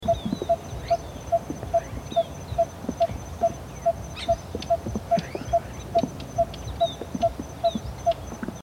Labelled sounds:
Coppersmith Barbet (Psilopogon haemacephalus)
- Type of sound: call
- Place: Tambon Mae San, Amphoe Hang Chat, Chang Wat Lampang, Thailand
- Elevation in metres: 300
- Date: 2017-01-01 13:30